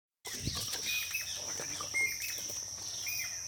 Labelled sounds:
Jacobin Cuckoo (Clamator jacobinus)
- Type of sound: call
- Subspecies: pica
- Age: adult
- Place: Parmadan, North 24 Parganas, West Bengal, India
- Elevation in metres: 20
- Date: 2022-05-28 08:08
- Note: Dense broadleaved forest with dense undergrowth situated just beside Ichhamoti River